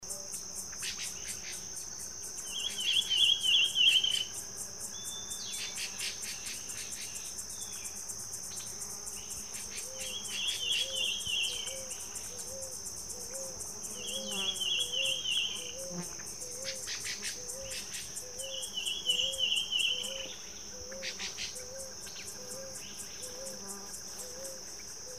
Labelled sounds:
Ashy-headed Greenlet (Hylophilus pectoralis)
- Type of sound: song
- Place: Turmalina - SP, Brazil
- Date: 2009-12-27 07:05